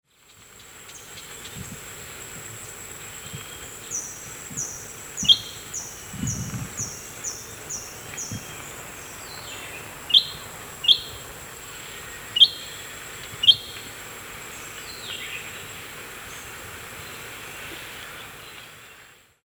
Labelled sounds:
Choco Tyrannulet (Zimmerius albigularis)
- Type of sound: call
- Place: Pichincha: Río Silanche N Simón Bolívar, Ecuador
- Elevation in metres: 480
- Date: 1996-01-06 12:20